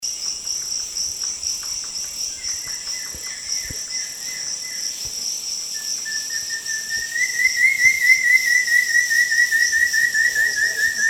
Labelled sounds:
Rufous-fronted Antthrush (Formicarius rufifrons)
- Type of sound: song
- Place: Portillo, S of Iberia, Madre de Dios, Peru
- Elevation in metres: 300
- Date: 2011-11-19 10:00
- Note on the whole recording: Response to playback from a male walking on ground through open understory with some palm under a mango tree beside field. Noted singing while perched briefly on low bamboo stalk, but mostly singing even while walking. Collected (CORBIDI)